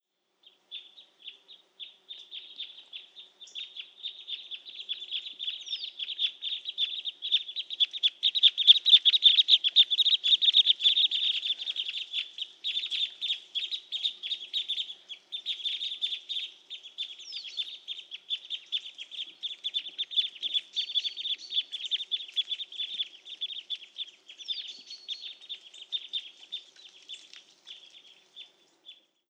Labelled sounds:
Parrot Crossbill (Loxia pytyopsittacus)
- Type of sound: flight call
- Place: Sönnerstgrundet, Umeå, Västerbottens län, Sweden
- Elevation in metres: 0
- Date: 2022-09-08 08:00